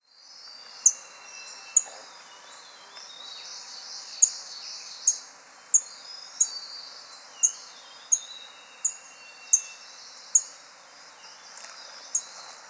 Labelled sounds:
Buff-barred Warbler (Phylloscopus pulcher)
- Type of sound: call
- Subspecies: pulcher
- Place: Doi Inthanon National Park, Summit, Thailand
- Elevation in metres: 2500
- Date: 2021-03-26 07:57
- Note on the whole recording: A faint song in the background at 0:55. When we arrived the species was heard singing very frequently in roadside scrub. The next day was silent. Unless there are other records, my assumption is that they departed on northward migration